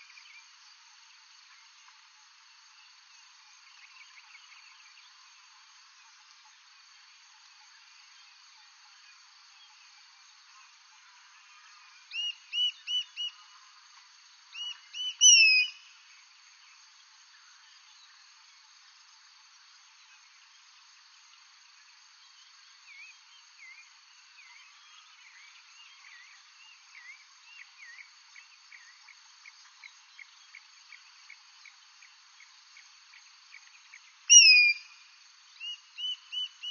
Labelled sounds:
African Grey Hornbill (Lophoceros nasutus)